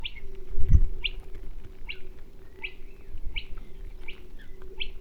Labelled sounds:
Spotted Crake (Porzana porzana)
- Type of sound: song
- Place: Brandenburg (near Gartz (Oder)), Gryfino County, Brandenburg, Germany
- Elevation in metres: 0
- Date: 2017-05-06 20:30